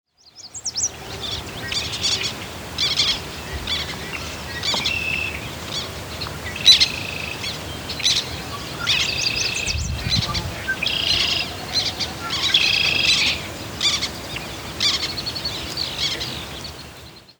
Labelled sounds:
Black Tern (Chlidonias niger)
- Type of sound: flight call
- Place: George W. Meade SWA, Marathon County, Wisconsin, United States
- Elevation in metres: 340
- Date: 2023-06-22 8:11